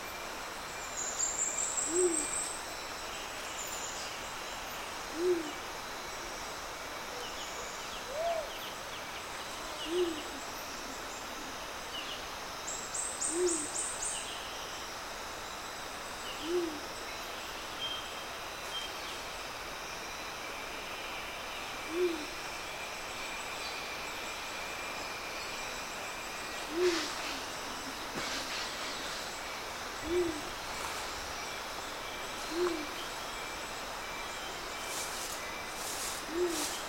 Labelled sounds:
Yellow-breasted Fruit Dove (Ptilinopus occipitalis)
- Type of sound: song